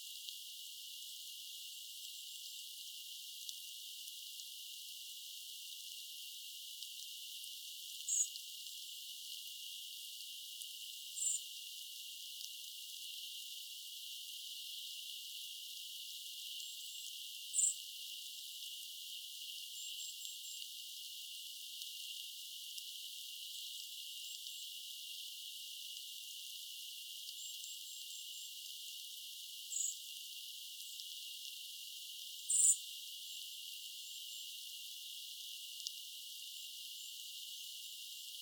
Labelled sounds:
Common Blackbird (Turdus merula)
- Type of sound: flight call